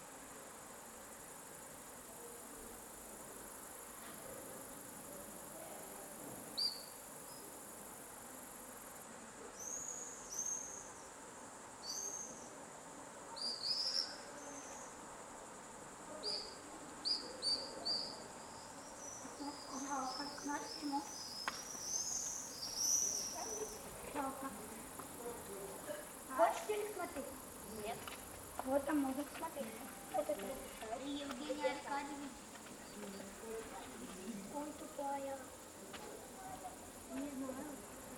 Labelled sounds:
Common Swift (Apus apus)
- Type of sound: call